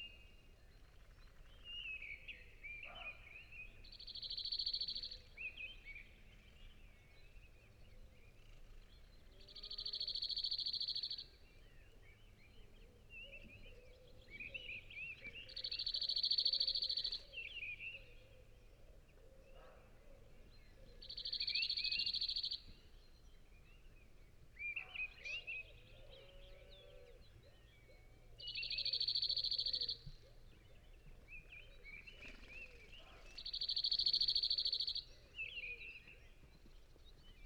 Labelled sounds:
Cirl Bunting (Emberiza cirlus)